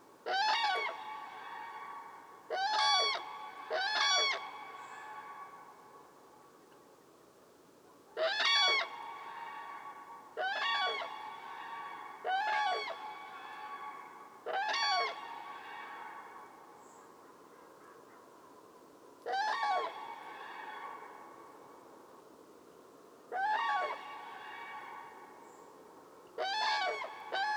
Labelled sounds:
Common Crane (Grus grus)
- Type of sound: call